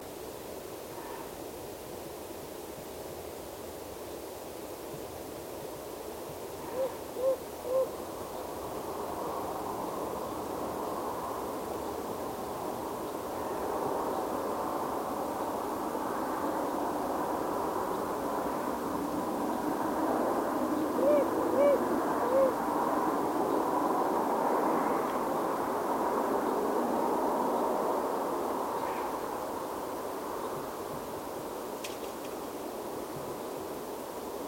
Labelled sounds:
Flammulated Owl (Psiloscops flammeolus)
- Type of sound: begging call, call
- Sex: male
- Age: juvenile
- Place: Buckhorn Campground, San Gabriel Mountains, Los Angeles County, California, United States
- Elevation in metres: 2000
- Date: 2015-07-14 20:14
- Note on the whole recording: Calls from an adult flammulated owl and a fledgling flammulated owl begging calls. We saw both birds. The adult moved around a lot but the fledgling did not. Detailed inspection of the adult specs strongly suggests it was a male. Loud background noise from a passing car on a nearby highway is also audible. Habitat: north-facing slope with sugar pine, white fir, incense cedar, white alder, canyon live oak, and Jeffrey pine. Equipment: Olympus LS-10S, Telinga 22 inch dish, and a Sennheiser ME62 microphone. Modifications to the file: cropped